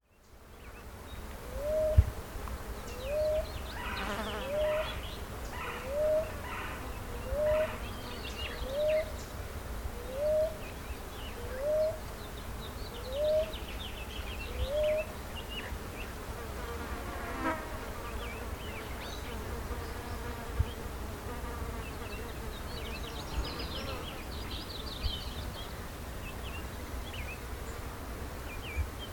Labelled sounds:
Common Ground Dove (Columbina passerina)
- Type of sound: song
- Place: Empire Gulch, Las Cienegas NCA, Pima County, Arizona, United States
- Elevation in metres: 1400
- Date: 2021-05-12 08:35